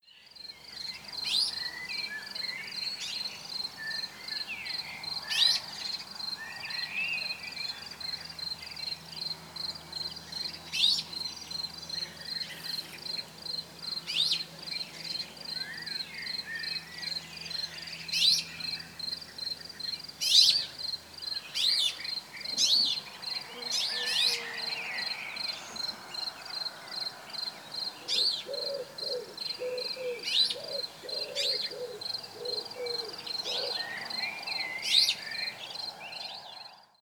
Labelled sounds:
Rock Sparrow (Petronia petronia)
- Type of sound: call
- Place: Villeneuve-sur-Vère, Tarn, Occitanie, France
- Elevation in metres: 280
- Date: 2020-04-23 19:30